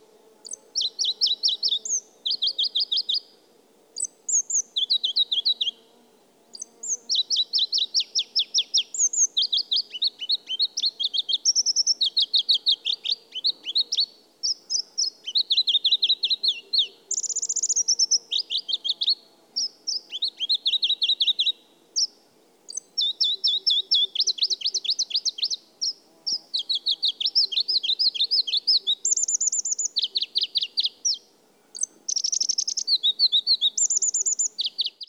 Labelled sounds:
Pallas's Leaf Warbler (Phylloscopus proregulus)
- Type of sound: song